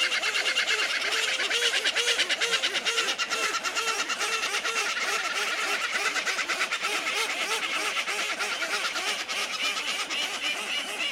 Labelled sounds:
Westland Petrel (Procellaria westlandica)